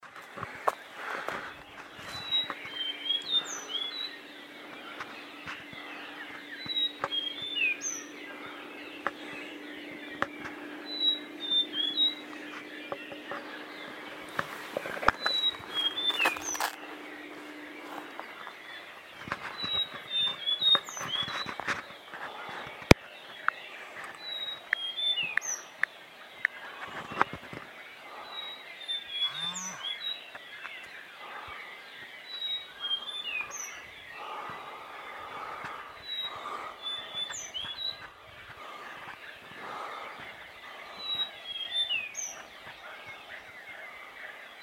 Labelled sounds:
Orange Ground Thrush (Geokichla gurneyi)
- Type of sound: song
- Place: Swartbos, Magoebaskloof Hotel, Limpopo, South Africa
- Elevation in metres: 1400
- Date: 2017-10-20 07:00